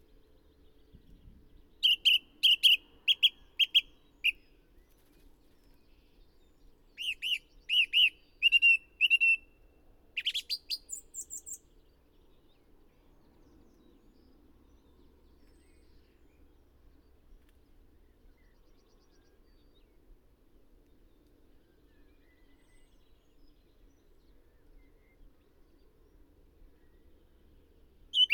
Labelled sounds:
Song Thrush (Turdus philomelos)
- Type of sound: song